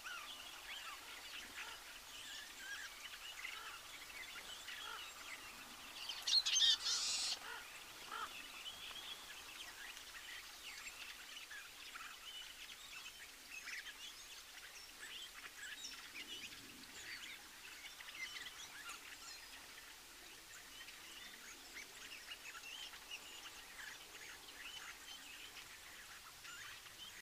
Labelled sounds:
Redwing (Turdus iliacus)